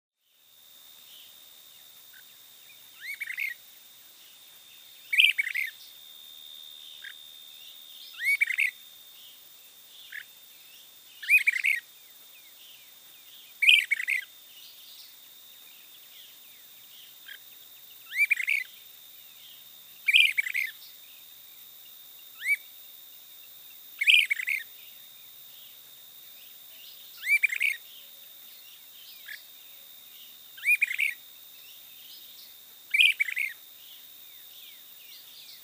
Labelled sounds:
Brown-crested Flycatcher (Myiarchus tyrannulus)
- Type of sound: dawn song
- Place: Bentsen-Rio Grande SP, Texas, United States
- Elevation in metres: 40
- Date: 2015-05-13 06:35